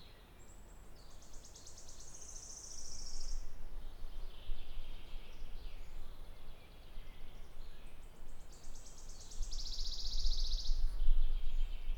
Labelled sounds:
Wood Warbler (Phylloscopus sibilatrix)
- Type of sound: song